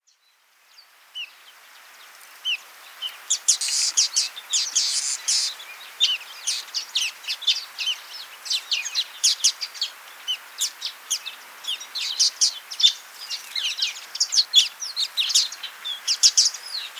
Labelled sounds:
Senegal Eremomela (Eremomela pusilla)
- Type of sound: call, subsong
- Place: Caio, Cacheu, Guinea-Bissau
- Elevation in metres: 0
- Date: 2020-01-16 11:55